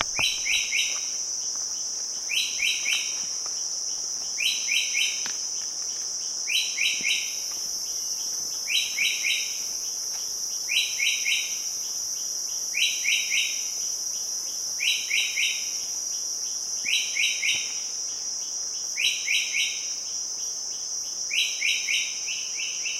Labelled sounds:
Dusky Long-tailed Cuckoo (Cercococcyx mechowi)
- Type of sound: call, song
- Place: The Neck, Uganda
- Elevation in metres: 2300
- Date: 2013-02-18 12:00